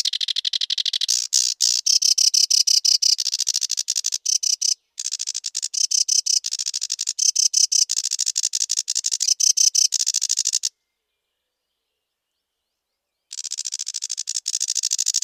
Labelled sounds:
Sedge Warbler (Acrocephalus schoenobaenus)
- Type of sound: song